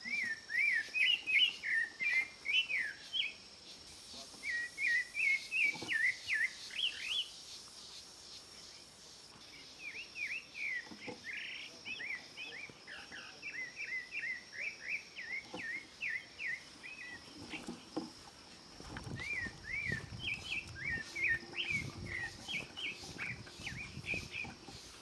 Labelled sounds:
Pale-breasted Thrush (Turdus leucomelas)
- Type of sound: song